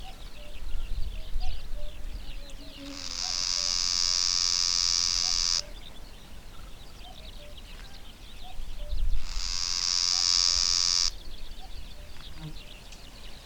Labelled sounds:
Chinese Bush Warbler (Locustella tacsanowskia)
- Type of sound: song
- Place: Khalkhgol, Dornod, Mongolia
- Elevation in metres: 700
- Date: 2014-06-04 06:30
- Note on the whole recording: same individual as in XC185252